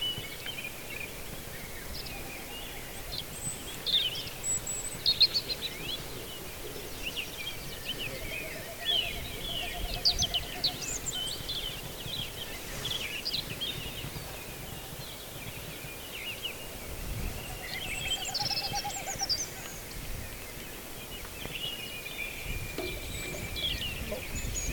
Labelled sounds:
Wilson's Snipe (Gallinago delicata)
- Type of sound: nocturnal flight call, song
- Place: Skyttorp-Knypplan area, Uppland, Sweden
- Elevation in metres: 70
- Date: 2019-04-22 04:00